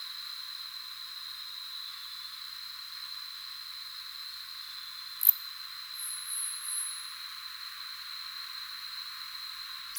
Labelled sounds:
Acanthodis tessellata
- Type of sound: calling song
- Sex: male
- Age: adult
- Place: Maracay, National Park Henry Pittier, StationRancho Grande, Venezuela
- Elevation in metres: 1000
- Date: 1982-03-15 22:30
- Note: Filename: ayte8202.wav; tape no.: U27/82r